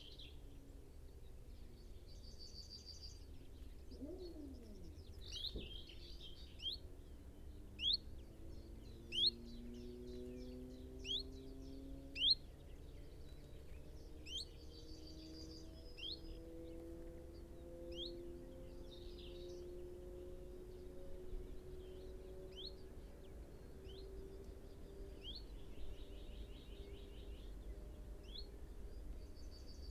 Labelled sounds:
Common Chiffchaff (Phylloscopus collybita)